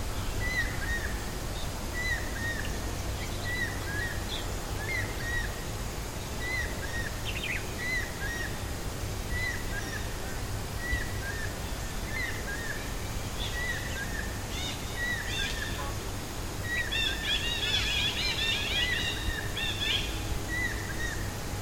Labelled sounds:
Stork-billed Kingfisher (Pelargopsis capensis)